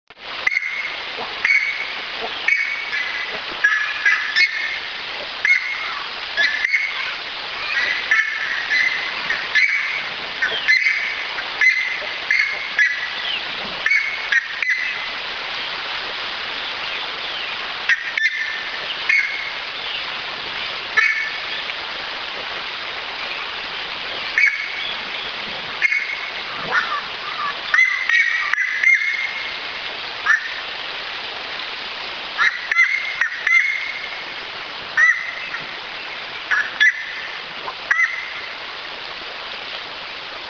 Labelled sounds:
Buff-necked Ibis (Theristicus caudatus)
- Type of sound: song
- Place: São Domingos, State of Goiás, Brazil
- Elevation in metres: 750
- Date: 2014-08-19 06:30
- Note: Individual perched on a dead palm tree (buriti)